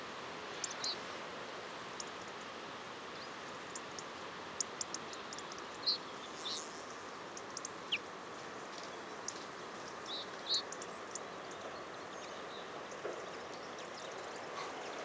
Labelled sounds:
Common Reed Bunting (Emberiza schoeniclus)
- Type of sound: "dieuh" call, flight call
- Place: Lège-Cap-Ferret, Gironde, Nouvelle-Aquitaine, France
- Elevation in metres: 10
- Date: 2019-10-27 08:00